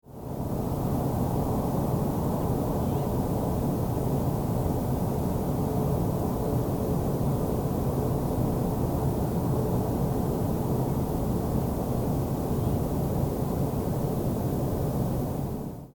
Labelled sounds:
Brambling (Fringilla montifringilla)
- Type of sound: nocturnal flight call
- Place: Pihlajamäki, Helsinki, Uusimaa, Finland
- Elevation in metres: 40
- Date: 2020-04-28 01:50